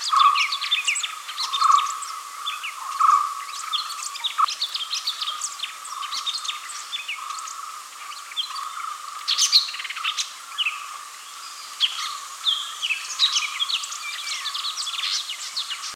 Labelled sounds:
Golden-fronted Leafbird (Chloropsis aurifrons)
- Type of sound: birds present